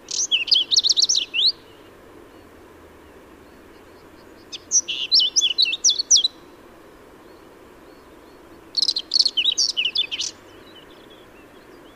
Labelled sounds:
Whinchat (Saxicola rubetra)
- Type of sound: song